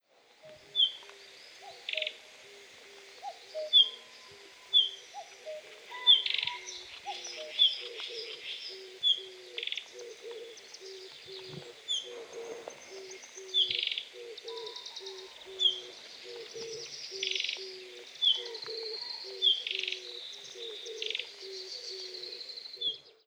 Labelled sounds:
Yellow-rumped Flycatcher (Ficedula zanthopygia)
- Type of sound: call
- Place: Muraviovka Park, Russian Federation
- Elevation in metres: 120
- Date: 2016-05-25 12:50